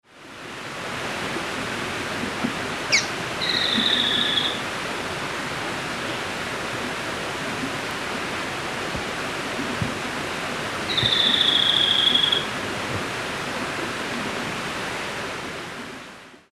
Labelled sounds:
Chusquea Tapaculo (Scytalopus parkeri)
- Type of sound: call
- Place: Zamora-Chinchipe: e-slope Cerro Toledo, Ecuador
- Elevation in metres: 3150
- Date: 1996-02-21 10:45
- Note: First note is Myornis. Tape ref. CXXXIA 92-94